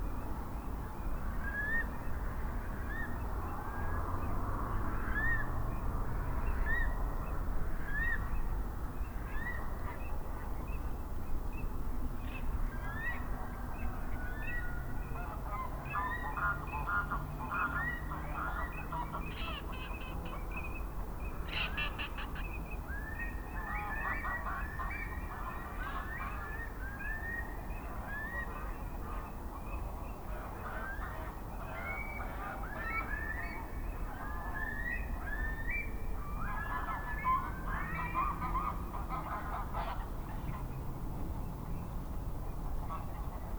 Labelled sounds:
Eurasian Curlew (Numenius arquata)
- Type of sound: flight call
- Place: Arrondissement de Bourg-en-Bresse (near Birieux), Ain, Auvergne-Rhône-Alpes, France
- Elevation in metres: 280
- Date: 2023-02-05 07:00